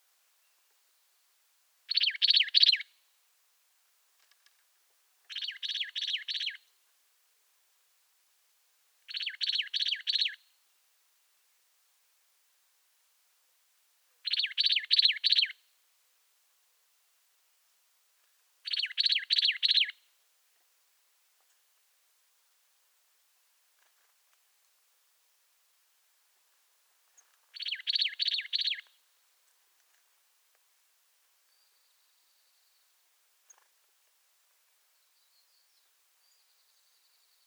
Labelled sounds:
Juniper Titmouse (Baeolophus ridgwayi)